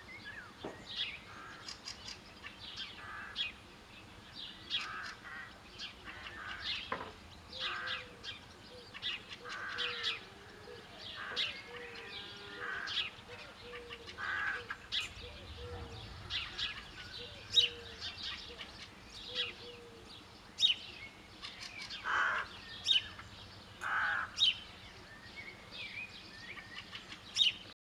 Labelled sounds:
Fieldfare (Turdus pilaris)
- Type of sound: call